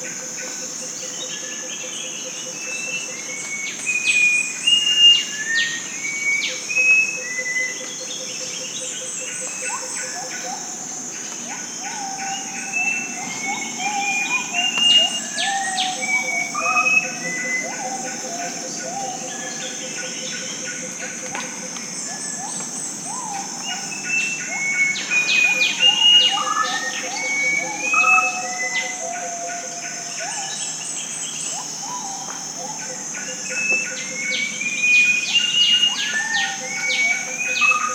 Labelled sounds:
Sooty-capped Babbler (Malacopteron affine)
- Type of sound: song